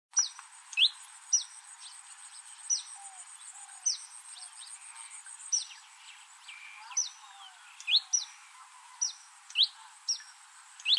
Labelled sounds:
Common Tailorbird (Orthotomus sutorius)
- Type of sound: call
- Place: Tambon Mae Tha, Amphoe Mae Tha, Chang Wat Lampang, Thailand
- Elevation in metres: 280
- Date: 2017-11-25 15:00